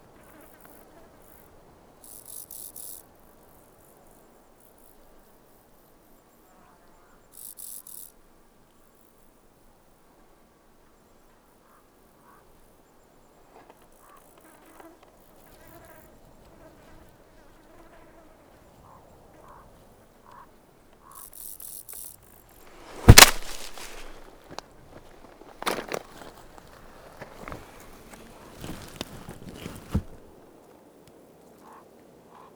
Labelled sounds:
Nymph-like Grasshopper (Chorthippus pulloides)
- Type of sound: calling song